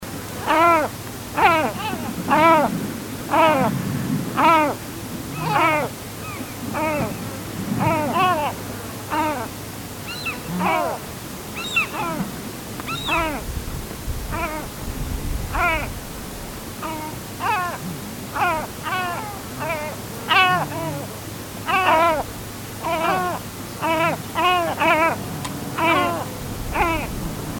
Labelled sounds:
Great Black-backed Gull (Larus marinus)
- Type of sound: call
- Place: Hallands Väderö, Sweden
- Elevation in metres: 5
- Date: 2019-05-23 14:12
- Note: Pair of adults calling from perches